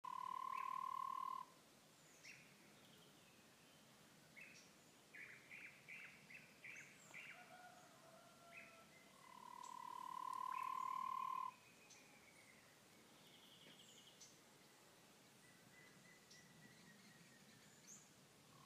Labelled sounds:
White-breasted Tapaculo (Eleoscytalopus indigoticus)
- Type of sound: song
- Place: Sítio Espinheiro Negro, Brazil
- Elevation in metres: 700
- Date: 2017-09-27 09:30